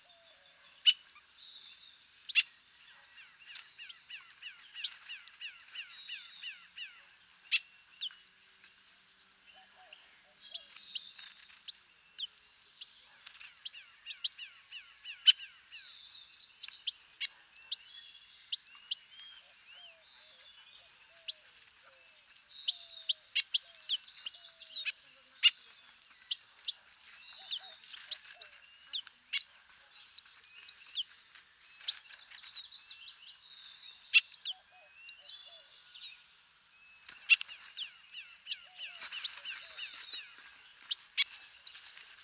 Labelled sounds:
Elegant Euphonia (Chlorophonia elegantissima)
- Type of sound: call
- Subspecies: elegantissima
- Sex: female, male
- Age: adult
- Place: San Pablo Etla, Oaxaca, Mexico
- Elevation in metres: 1700
- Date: 2021-04-04 07:30